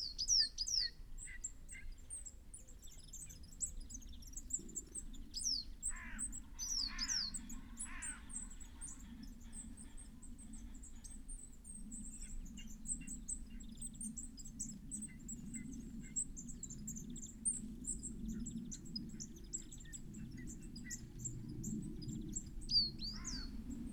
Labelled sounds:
Coal Tit (Periparus ater)